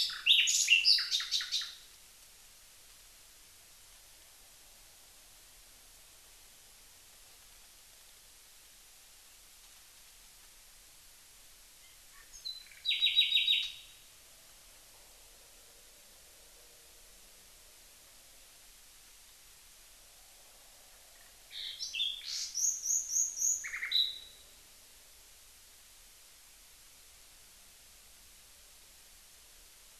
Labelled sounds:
Common Nightingale (Luscinia megarhynchos)
- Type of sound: song